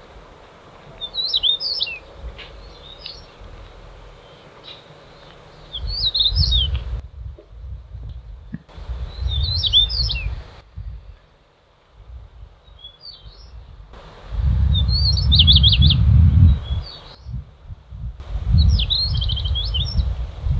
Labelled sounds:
Stejneger's Stonechat (Saxicola stejnegeri)
- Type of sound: song